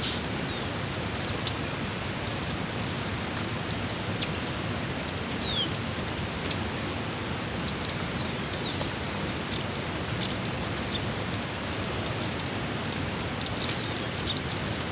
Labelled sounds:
Capped Conebill (Conirostrum albifrons)